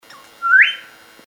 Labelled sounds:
Pale-browed Tinamou (Crypturellus transfasciatus)
- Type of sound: song
- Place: Machalilla NP, Ecuador
- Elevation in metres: 10
- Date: 2009-02-20